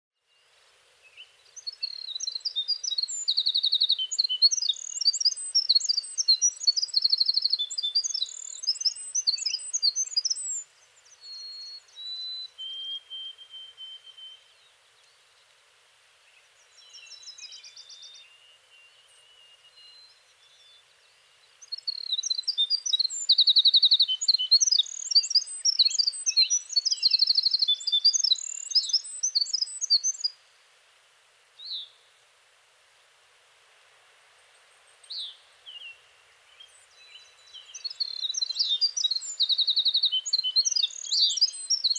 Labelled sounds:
Winter Wren (Troglodytes hiemalis)
- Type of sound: song
- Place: Whiteface Mountain toll road, New York, United States
- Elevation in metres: 1500
- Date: 2012-05-29 10:03